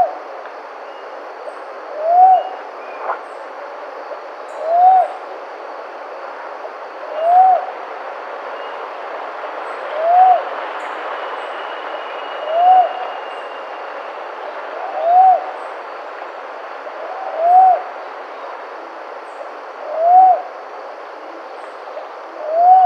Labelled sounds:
Sultan's Cuckoo-Dove (Macropygia doreya)
- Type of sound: song